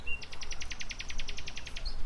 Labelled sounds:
Common Nightingale (Luscinia megarhynchos)
- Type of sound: song
- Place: Baix Camp (near Cambrils), Tarragona, Catalunya, Spain
- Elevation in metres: 0
- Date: 2020-06-07 10:30